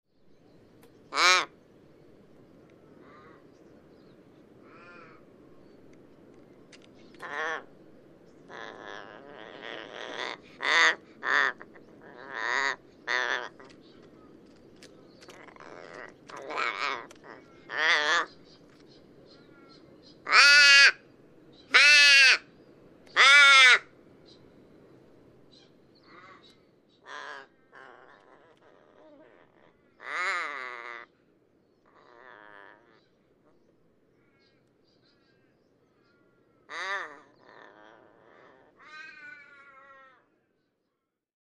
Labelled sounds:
Australian Raven (Corvus coronoides)
- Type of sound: call
- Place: Golf Course, Rottnest Island, Australia
- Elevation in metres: 6
- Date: 2012-05-05 15:45
- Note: Immature bird still being fed by elders. Parents nearby. Recording equipment: Telinga Pro 7 Stereo Dat Mic, Sound devices 702